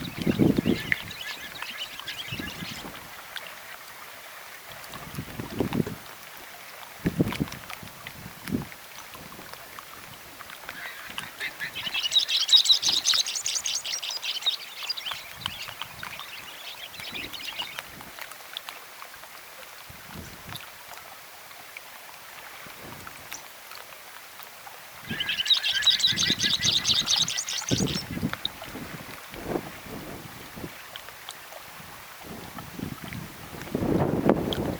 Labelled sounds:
Greater Yellow Finch (Sicalis auriventris)
- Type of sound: song